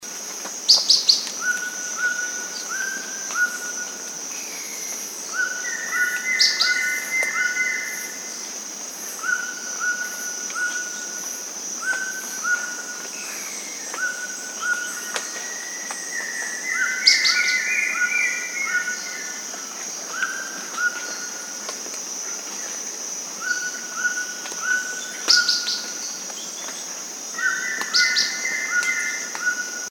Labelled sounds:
Spot-backed Antbird (Hylophylax naevius)
- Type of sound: call
- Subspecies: theresae
- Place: Shiripuno Amazon Lodge, Huaorani reserve, border of Orellana and Pastaza, Ecuador
- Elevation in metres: 220
- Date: 2007-05-11 07:14